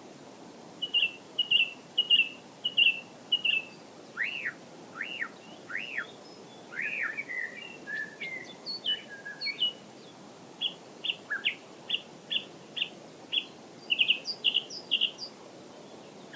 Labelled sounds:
Song Thrush (Turdus philomelos)
- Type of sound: song